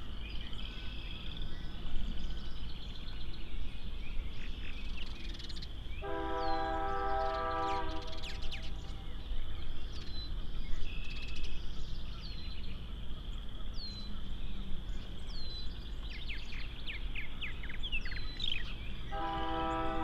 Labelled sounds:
Purple Martin (Progne subis)